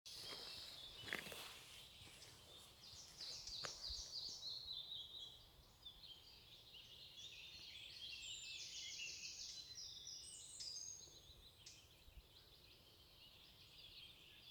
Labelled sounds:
Red-breasted Flycatcher (Ficedula parva)
- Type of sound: song
- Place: Askedalen, Svartebäck, Mellerud Municipality, Västra Götalands län, Sweden
- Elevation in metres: 60
- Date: 2018-05-30 06:00